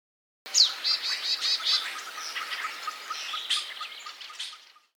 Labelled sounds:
Marsh Tit (Poecile palustris)
- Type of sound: alarm call
- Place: Haeska, Matsalu National Park, Estonia
- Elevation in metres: 10
- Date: 2016-04-15 20:13